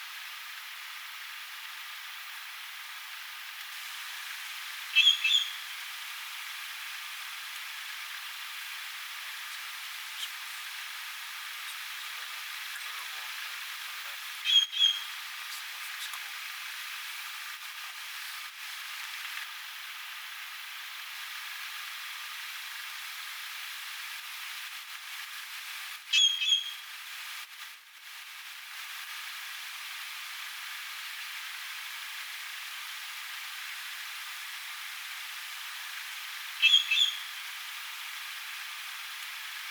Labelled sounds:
Grey Currawong (Strepera versicolor)
- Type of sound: call
- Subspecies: plumbea
- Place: Dryandra, Shire of Cuballing, Western Australia, Australia
- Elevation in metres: 300
- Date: 2018-11-30 04:00
- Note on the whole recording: Several calls from single individual in dry woodland, late afternoon, sunny, temperature about 16 degrees C